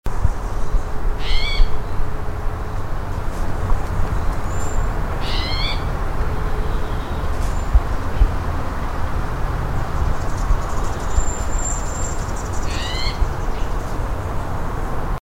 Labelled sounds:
Spotted Towhee (Pipilo maculatus)
- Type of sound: call
- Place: Swan Lake, Victoria, Vancouver Island, BC, Canada
- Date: 2012-08-19 07:19